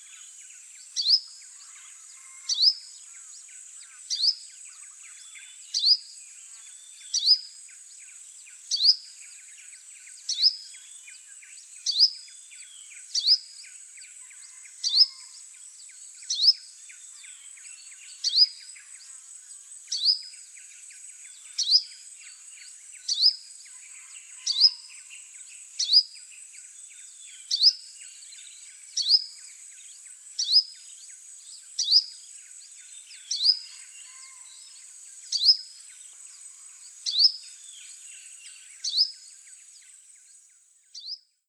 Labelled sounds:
Brown-throated Sunbird (Anthreptes malacensis)
- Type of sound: call